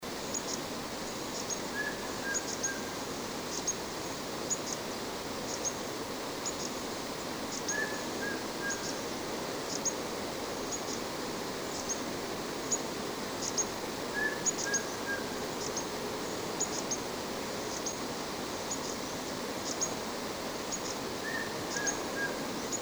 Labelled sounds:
Red-and-white Antpitta (Grallaria erythroleuca)
- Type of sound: song
- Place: Cusco: 'Inca Trail' between Wynnawaynu and Machu Picchu, Peru
- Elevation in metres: 2700
- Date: 1983-07-13